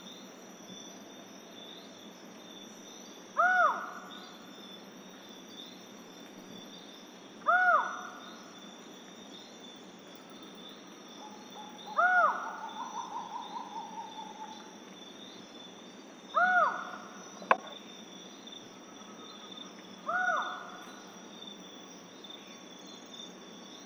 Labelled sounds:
Collared Forest Falcon (Micrastur semitorquatus)
- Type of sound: call